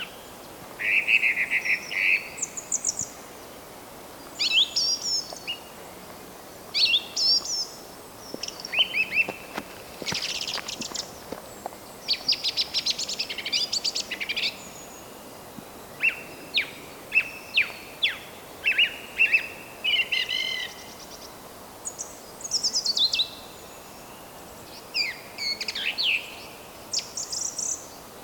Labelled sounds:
Song Thrush (Turdus philomelos)
- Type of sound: song